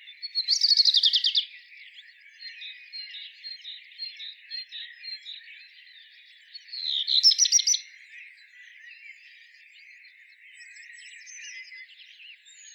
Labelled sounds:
Black Redstart (Phoenicurus ochruros)
- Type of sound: song